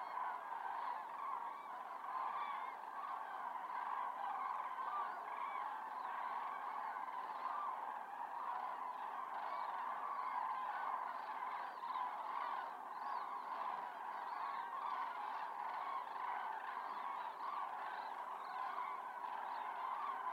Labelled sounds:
Common Crane (Grus grus)